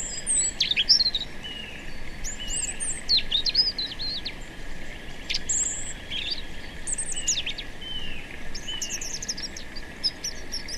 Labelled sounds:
European Robin (Erithacus rubecula)
- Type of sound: song